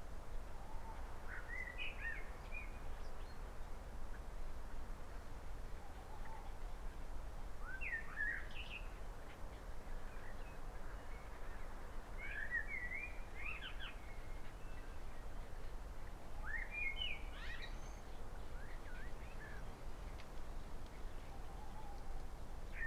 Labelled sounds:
Common Blackbird (Turdus merula)
- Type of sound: song